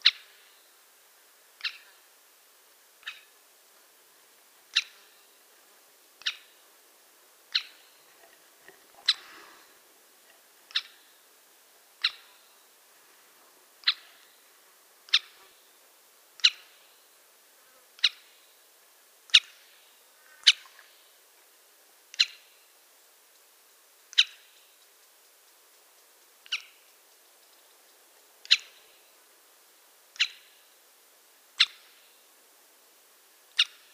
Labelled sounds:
California Thrasher (Toxostoma redivivum)
- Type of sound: call